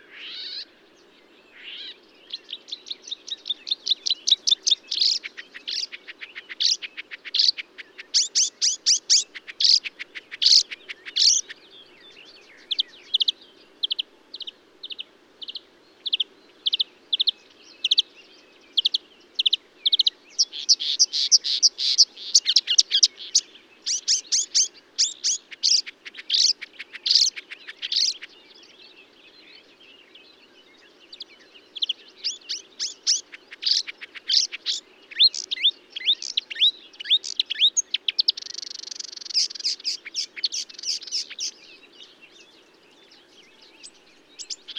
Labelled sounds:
Marsh Warbler (Acrocephalus palustris)
- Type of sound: song